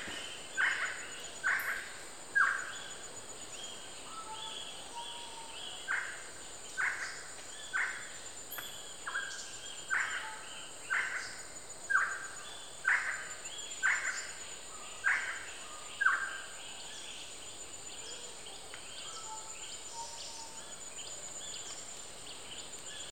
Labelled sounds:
Helmeted Friarbird (Philemon buceroides)
- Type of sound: call